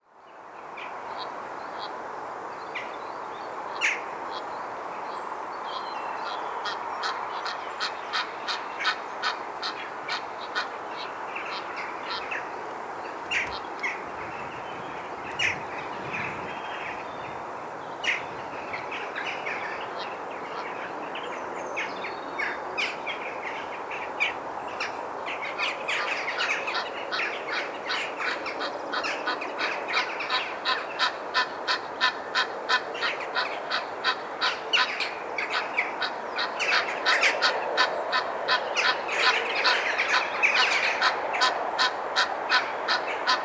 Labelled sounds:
Egyptian Goose (Alopochen aegyptiaca)
- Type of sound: call, flight call
- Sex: female, male
- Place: Coombe Country park, Coventry, Warwickshire, England, United Kingdom
- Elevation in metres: 80
- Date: 2021-03-25 18:24
- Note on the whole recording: A perched pair on a dead tree, presumably the male is calling. Hissing calls from the female when the pair flew away